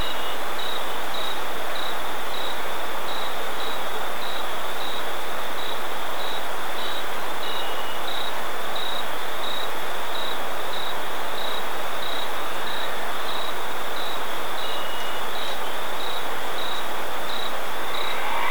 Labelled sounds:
Wattled Guan (Aburria aburri)
- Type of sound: song